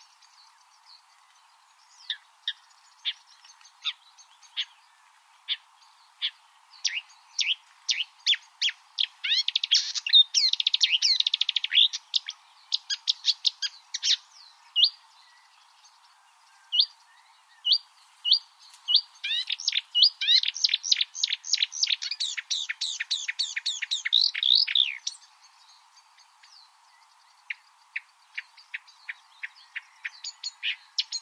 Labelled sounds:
Marsh Warbler (Acrocephalus palustris)
- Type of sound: song